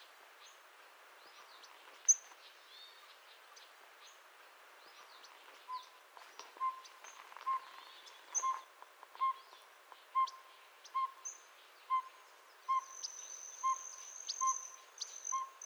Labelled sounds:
Northern Pygmy Owl (Glaucidium californicum)
- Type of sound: song